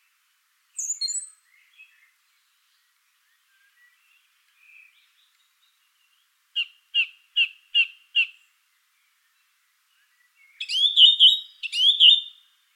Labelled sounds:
Song Thrush (Turdus philomelos)
- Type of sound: song